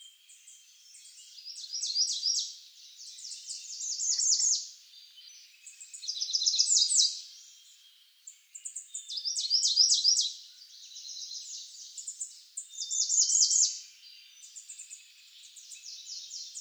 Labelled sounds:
American Redstart (Setophaga ruticilla)
- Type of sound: song